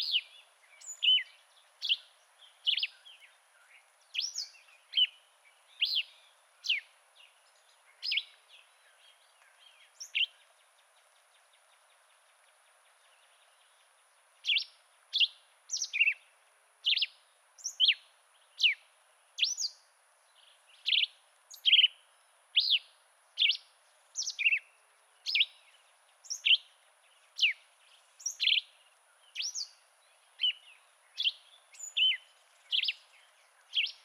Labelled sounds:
Yellow-green Vireo (Vireo flavoviridis)
- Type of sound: song